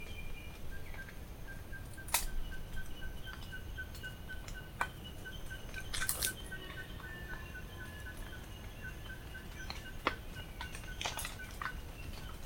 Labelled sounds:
Yellow-throated Tinkerbird (Pogoniulus subsulphureus)
- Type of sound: song
- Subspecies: chrysopygus
- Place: Tiwai Island Wildlife Sanctuary, Sierra Leone
- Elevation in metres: 130
- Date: 2022-12-05 08:00